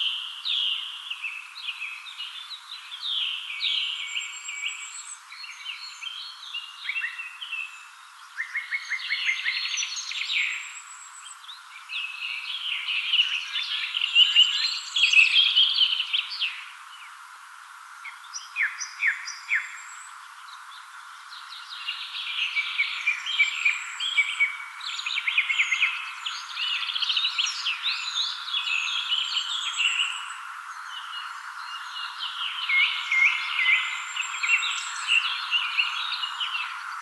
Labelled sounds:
Common Firecrest (Regulus ignicapilla)
- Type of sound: call